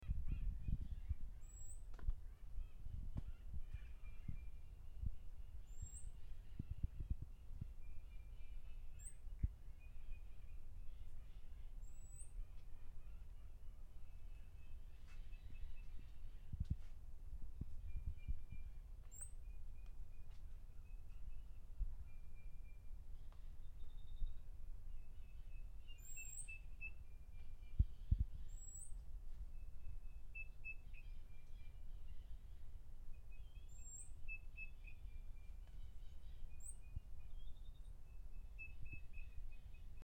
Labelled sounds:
Golden-breasted Fruiteater (Pipreola aureopectus)
- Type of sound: call, song, calls or song
- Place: Colombia Sierra Nevada de Santa Marta, Magdalena, Colombia
- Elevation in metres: 2250
- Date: 2008-01-31 13:00